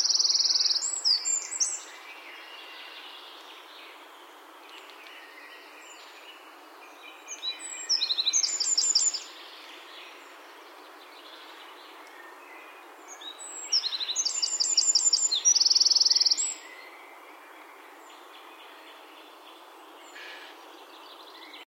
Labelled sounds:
Eurasian Wren (Troglodytes troglodytes)
- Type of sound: song